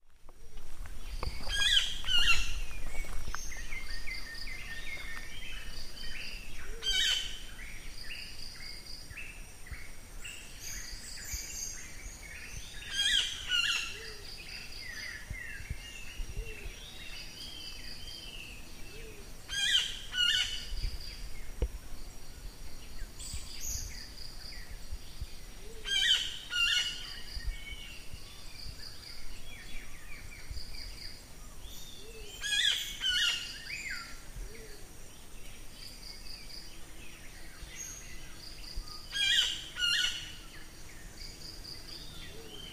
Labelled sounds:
Blue-naped Parrot (Tanygnathus lucionensis)
- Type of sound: call
- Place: Puerto Princesa, Palawan, MIMAROPA, Philippines
- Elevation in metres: 100
- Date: 2014-07-25 06:30
- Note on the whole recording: Pair in treetop on exposed snags. One calling, other silent